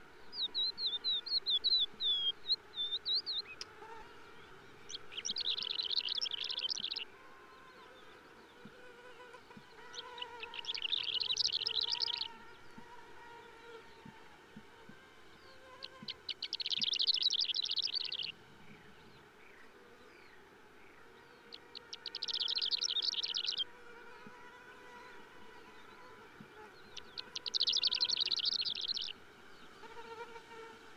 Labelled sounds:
Mediterranean Short-toed Lark (Alaudala rufescens)
- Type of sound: call, song
- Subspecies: apetzii
- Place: El Planeron SEO reserve, Campo de Belchite (near Belchite), Zaragoza, Aragón, Spain
- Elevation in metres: 260
- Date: 2007-05-09 20:30
- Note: Acoustic ID by Per Alström